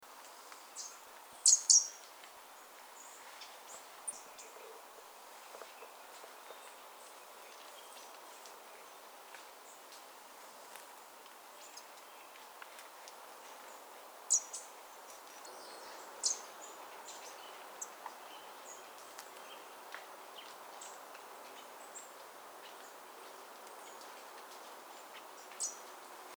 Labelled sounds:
Pink-headed Warbler (Cardellina versicolor)
- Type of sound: call
- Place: Nr Rancho Nuevo, southeast of San Cristóbal de las Casas, Chiapas, Mexico
- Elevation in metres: 2400
- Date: 2015-03-19 07:58